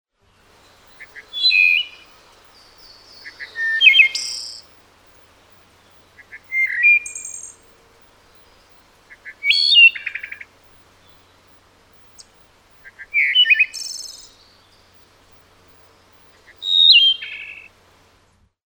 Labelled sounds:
Wood Thrush (Hylocichla mustelina)
- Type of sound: song
- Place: Mill Creek, Fayette Co., West Virginia, United States
- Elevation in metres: 454
- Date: 2010-05-05 9:00